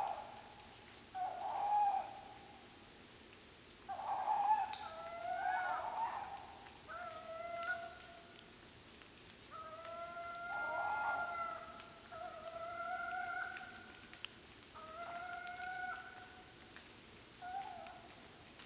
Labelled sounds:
Tawny Owl (Strix aluco)